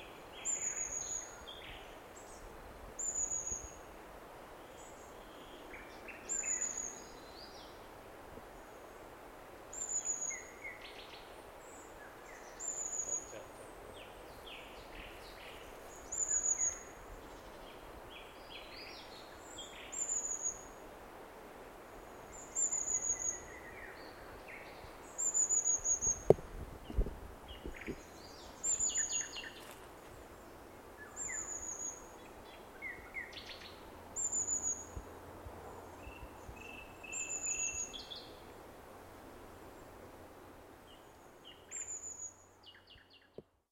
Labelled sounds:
Long-tailed Tit (Aegithalos caudatus)
- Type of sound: call